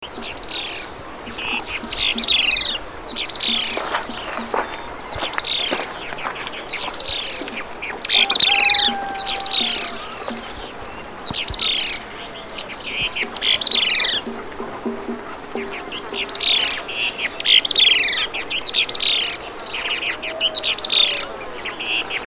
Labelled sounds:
Hoary-throated Barwing (Actinodura nipalensis)
- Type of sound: call?
- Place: Khare Village, Nepal
- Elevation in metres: 1800
- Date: 1999-03-14